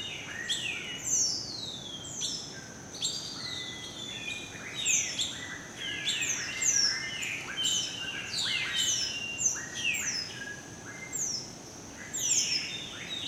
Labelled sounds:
Melodious Blackbird (Dives dives)
- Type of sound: call